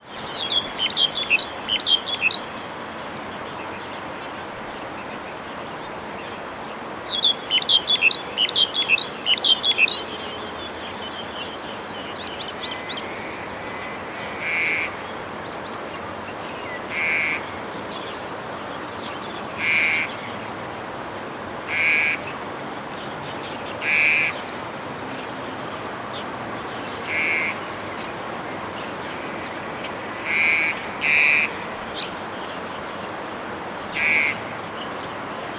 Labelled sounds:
Black-collared Starling (Gracupica nigricollis)
- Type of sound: call, song
- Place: Taiwan (near Taipei), Taipei City, Taiwan
- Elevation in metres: 10
- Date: 2010-02-24 07:26